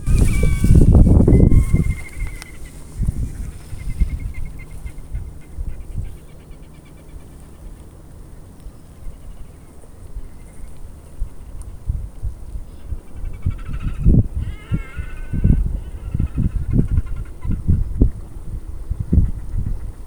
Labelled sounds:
Red-necked Grebe (Podiceps grisegena)
- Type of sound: duet
- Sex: female, male
- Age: adult
- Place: Rouyn-Noranda, Abitibi-Témiscamingue, Québec, Canada
- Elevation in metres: 300
- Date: 2023-05-26 10:30
- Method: in the hand